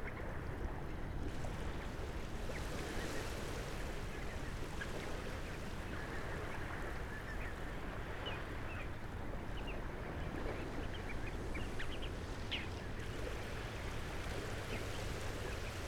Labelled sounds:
Ruddy Turnstone (Arenaria interpres)
- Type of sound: call